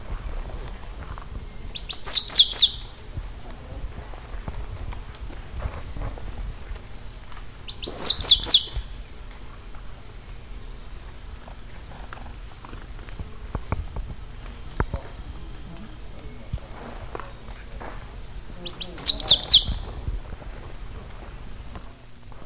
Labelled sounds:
Ochre-breasted Brushfinch (Atlapetes semirufus)
- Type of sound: call, song
- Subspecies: denisei
- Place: Henri Pittier Nat. Park, Venezuela
- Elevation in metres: 1200
- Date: 2000-05-02
- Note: Choroni Road